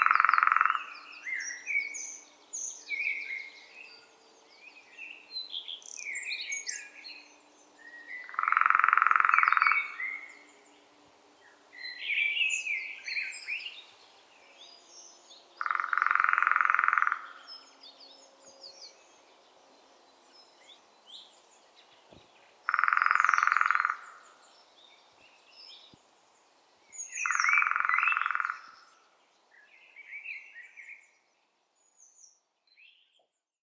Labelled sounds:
Lesser Spotted Woodpecker (Dryobates minor)
- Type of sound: drumming